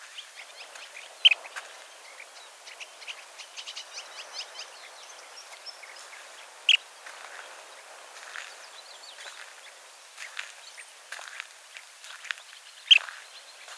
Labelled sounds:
Wilson's Plover (Charadrius wilsonia)
- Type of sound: alarm call, call
- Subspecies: beldingi
- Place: Ahome, Sinaloa, Mexico
- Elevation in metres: 0
- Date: 2020-06-08 08:00